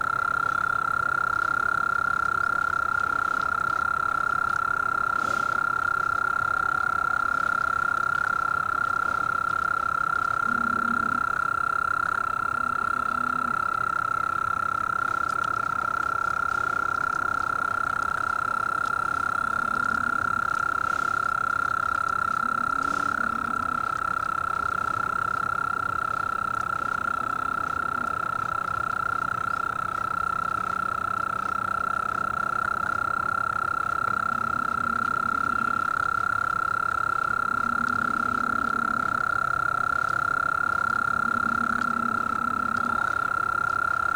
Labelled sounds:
European mole cricket (Gryllotalpa gryllotalpa)
- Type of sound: calling song